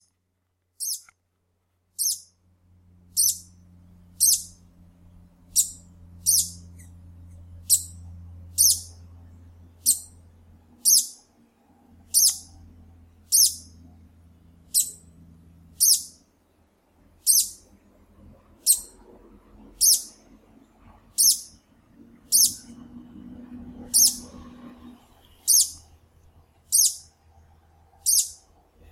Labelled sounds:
Variegated Bristle Tyrant (Pogonotriccus poecilotis)
- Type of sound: call
- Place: El Afluente, Rioja, San Martín, Peru
- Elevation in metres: 1400
- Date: 2019-07-03 11:30
- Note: Filtered for background noise